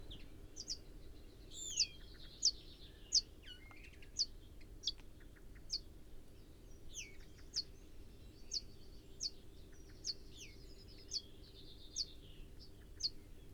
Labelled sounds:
Common Linnet (Linaria cannabina)
- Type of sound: call
- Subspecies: cannabina
- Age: adult, nestling
- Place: Ryedale District (near Weaverthorpe), North Yorkshire, England, United Kingdom
- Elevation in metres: 110
- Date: 2020-06-04 08:02
- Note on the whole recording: Linnet call ... dpa 4060s in parabolic to MixPre3 ... not edited ... background noise